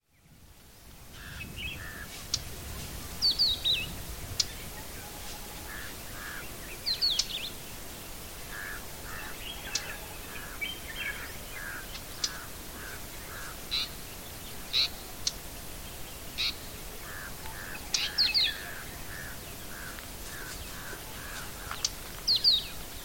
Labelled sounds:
Malabar Lark (Galerida malabarica)
- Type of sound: song
- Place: Blue Mormon Hotel, Bhimashankar, India
- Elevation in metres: 1000
- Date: 2011-01-09 08:01
- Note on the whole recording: Blyth's Reed Warbler, Large-billed Crow. Habitat: Open grassy patch with cottages near forest